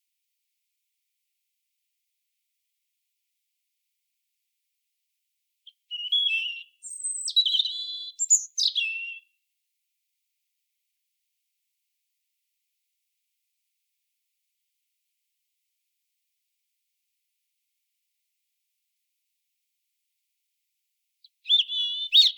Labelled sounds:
European Robin (Erithacus rubecula)
- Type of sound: song